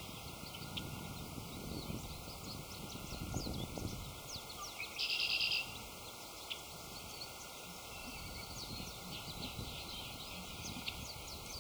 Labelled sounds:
American Bittern (Botaurus lentiginosus)
- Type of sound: song